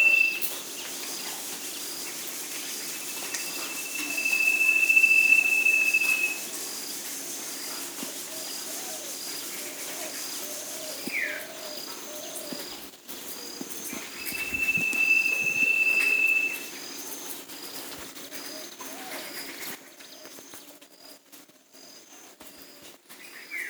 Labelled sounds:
Common Iora (Aegithina tiphia)
- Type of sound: call